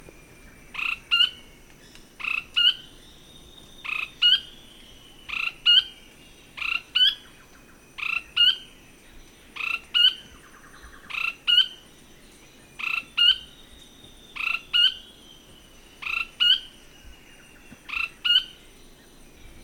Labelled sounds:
Chestnut-throated Spinetail (Synallaxis cherriei)
- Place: Serra dos Carajás. Road to dam at iron mine, Brazil
- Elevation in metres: 550
- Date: 2022-04-28 07:00